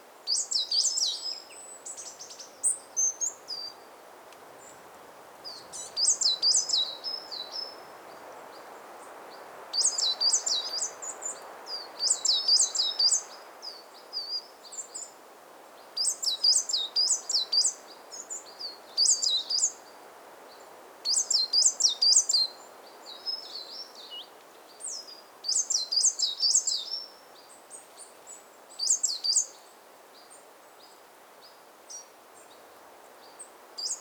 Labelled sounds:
Coal Tit (Periparus ater)